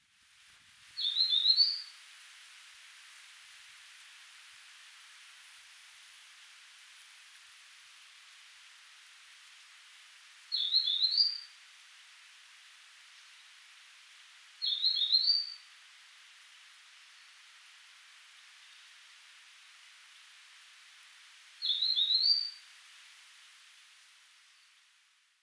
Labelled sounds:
Grey-headed Canary-flycatcher (Culicicapa ceylonensis)
- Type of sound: song
- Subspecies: calochrysea
- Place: Phou Sam Soum (east), Xiangkhouang Province, Laos
- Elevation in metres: 1500
- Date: 2021-01-20 10:30
- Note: Not seen singing but at least one bird was present nearby